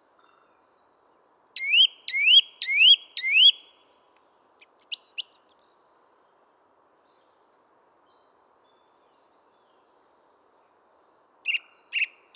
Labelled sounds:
Song Thrush (Turdus philomelos)
- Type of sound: song